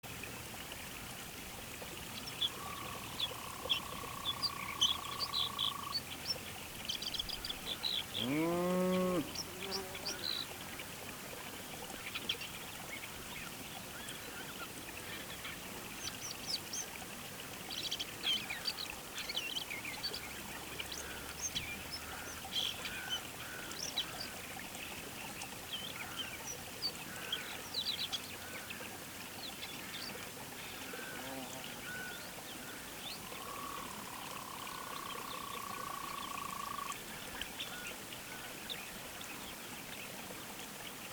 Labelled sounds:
Red-tailed Shrike (Lanius phoenicuroides)
- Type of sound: subsong
- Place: Zhanakorgan District, Kyzylorda Province, Kazakhstan
- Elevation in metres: 240
- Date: 2014-05-02 15:00